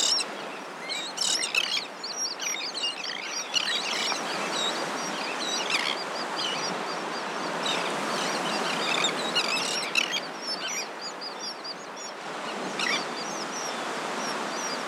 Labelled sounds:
Elegant Tern (Thalasseus elegans)
- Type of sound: call